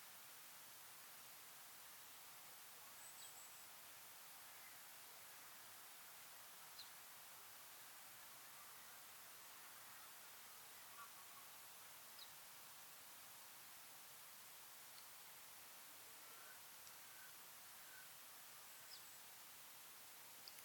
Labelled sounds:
Ortolan Bunting (Emberiza hortulana)
- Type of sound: flight call
- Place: Arrondissement Antwerpen (near Kalmthout), Antwerp, Flanders, Belgium
- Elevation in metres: 20
- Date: 2023-09-08 09:00